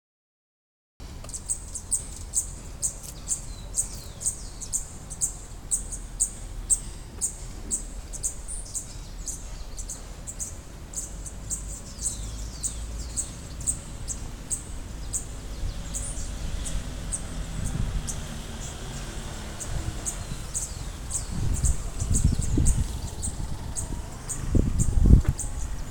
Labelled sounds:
Sparkling Violetear (Colibri coruscans)
- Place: Barrio Palermo (Manizales, Caldas), Colombia
- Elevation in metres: 2100
- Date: 2023-11-07 10:36